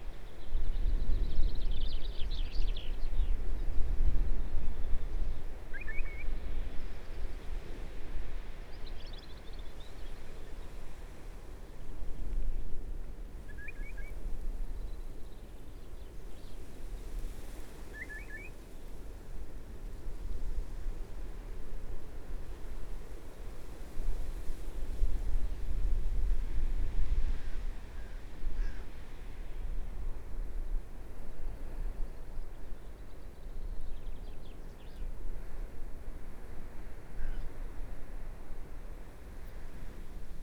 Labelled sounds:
Eurasian Curlew (Numenius arquata)